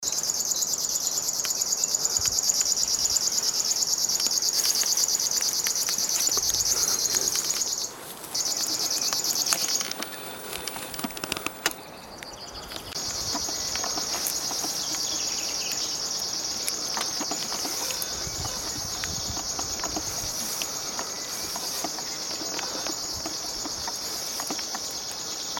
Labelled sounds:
River Warbler (Locustella fluviatilis)
- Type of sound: Song
- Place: Aarsdalevang, Bornholm, Denmark
- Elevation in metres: 40
- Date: 2012-05-20 18:45